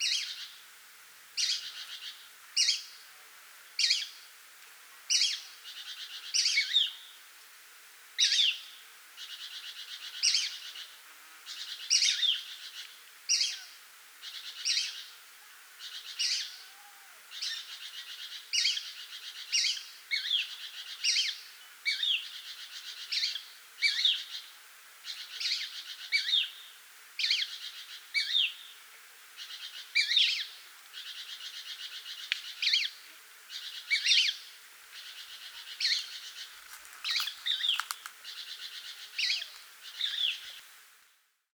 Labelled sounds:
Shikra (Accipiter badius)
- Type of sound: call